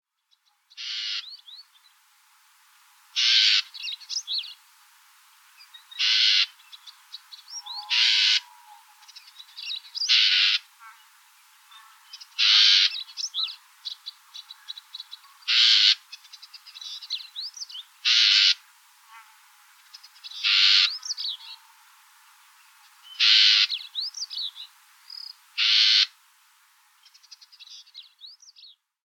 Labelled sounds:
Common Whitethroat (Curruca communis)
- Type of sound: alarm call
- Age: adult
- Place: JB Marks Local Municipality (near Quest Mine), Southern DC, North West, South Africa
- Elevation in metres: 1400
- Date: 2020-12-27 17:30
- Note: Bird calling from large thorn tree